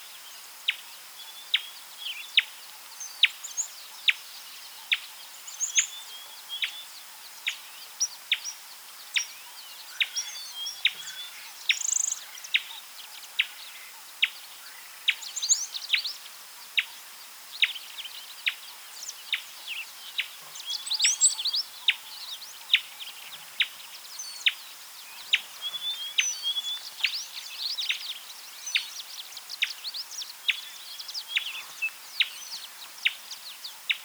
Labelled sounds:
Grey Wren-Warbler (Calamonastes simplex)
- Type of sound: call